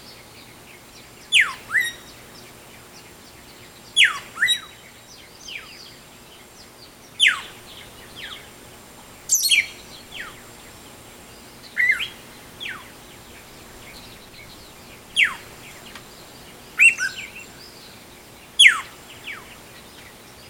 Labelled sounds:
Pearly-eyed Thrasher (Margarops fuscatus)
- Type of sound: song